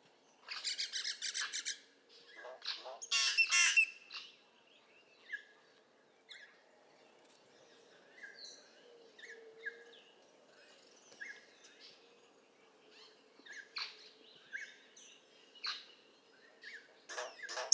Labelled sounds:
Mexican Cacique (Cassiculus melanicterus)
- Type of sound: call